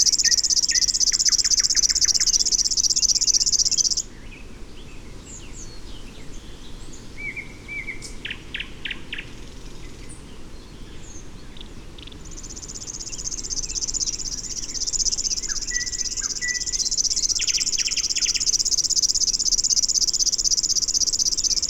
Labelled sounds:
River Warbler (Locustella fluviatilis)
- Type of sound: song